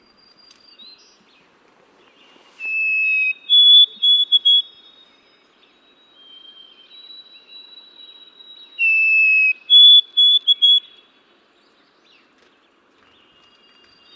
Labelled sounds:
White-throated Sparrow (Zonotrichia albicollis)
- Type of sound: song
- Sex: male
- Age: adult
- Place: Scott Bog Road, Coos Co., New Hampshire, United States
- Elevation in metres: 600
- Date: 2021-06-18 05:00